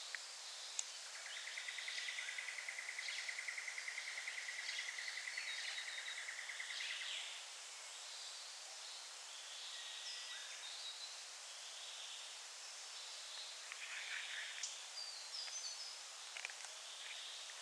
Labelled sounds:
Paradise Riflebird (Ptiloris paradiseus)
- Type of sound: call